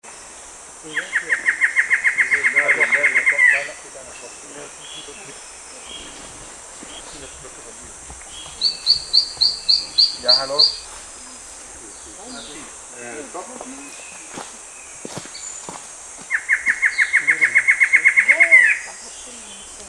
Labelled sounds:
Black-hooded Antshrike (Thamnophilus bridgesi)
- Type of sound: song
- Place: Bosque del Rio Tigre Lodge, Osa Peninsula, Costa Rica
- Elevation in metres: 100
- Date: 2012-07-02
- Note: two birds moving through the understory